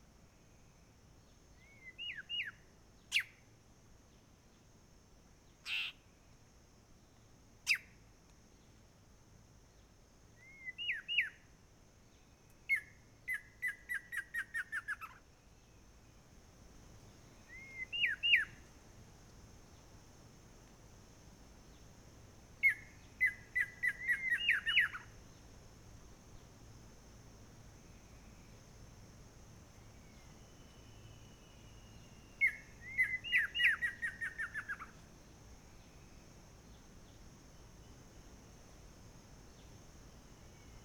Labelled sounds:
White-lined Antbird (Myrmoborus lophotes)
- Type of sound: ? song